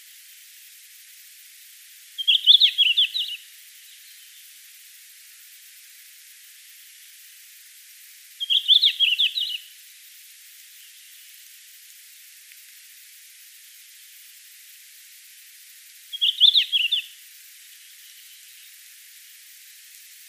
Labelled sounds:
Red-flanked Bluetail (Tarsiger cyanurus)
- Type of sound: song